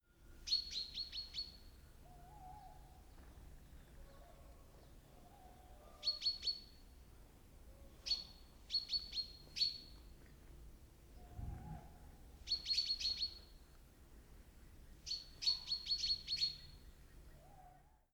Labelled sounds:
Common Chaffinch (Fringilla coelebs)
- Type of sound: alarm call, song
- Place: Vetepere, Järva Parish, Järva maakond, Estonia
- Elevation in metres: 80
- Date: 2019-03-28 07:30
- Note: Unknown mammal (?) on the background